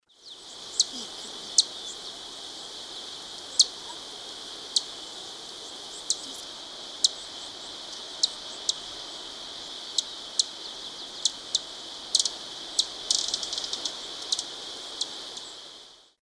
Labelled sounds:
Sparkling Violetear (Colibri coruscans)
- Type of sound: call
- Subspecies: coruscans
- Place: Chimborazo: Riobamba, Ecuador
- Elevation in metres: 2900